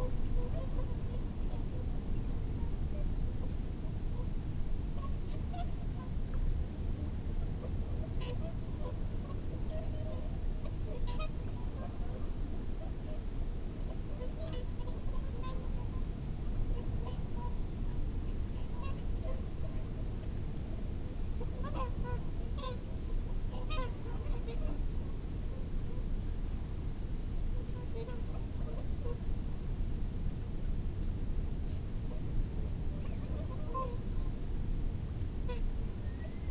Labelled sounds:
Whooper Swan (Cygnus cygnus)